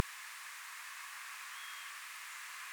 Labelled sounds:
Northern Lapwing (Vanellus vanellus)
- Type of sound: flight call
- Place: Maarn, Utrechtse Heuvelrug, Utrecht, Netherlands
- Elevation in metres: 10
- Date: 2019-09-08 23:00